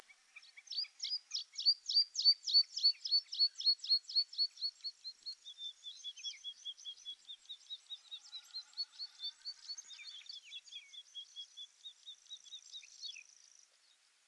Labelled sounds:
Meadow Pipit (Anthus pratensis)
- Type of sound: song
- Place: Lawki Swamp, Biebrza NP, Gm. Trzcianne, moniecki, podlaskie, Poland
- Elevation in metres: 100
- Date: 2020-06-22 6:30